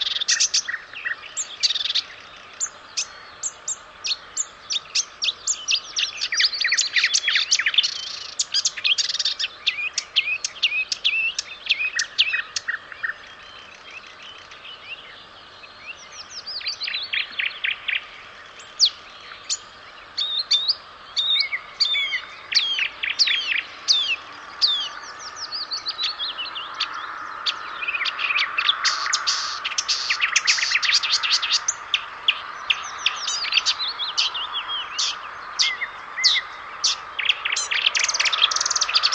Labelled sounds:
Marsh Warbler (Acrocephalus palustris)
- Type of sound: song